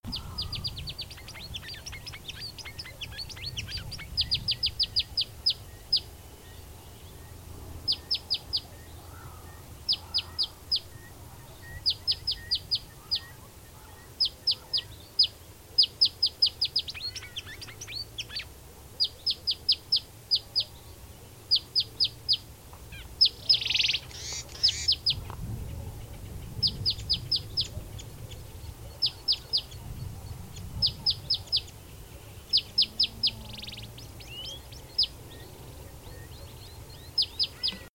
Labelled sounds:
Malachite Sunbird (Nectarinia famosa)
- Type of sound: song
- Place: Grahamstown (near Alicedale), Western District, Eastern Cape, South Africa
- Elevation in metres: 340
- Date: 2015-02-07 15:30
- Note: Bird seen singing from the top of an Acacia Karoo tree